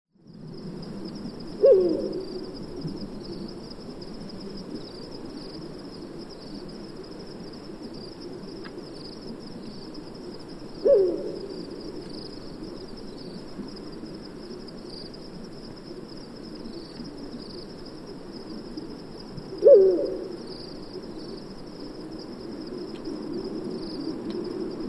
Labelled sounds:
Pharaoh Eagle-Owl (Bubo ascalaphus)
- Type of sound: call, song
- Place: Birkat Al Mouz, Ad Dakhiliyah ‍Governorate, Oman
- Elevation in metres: 700
- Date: 2023-01-19 19:00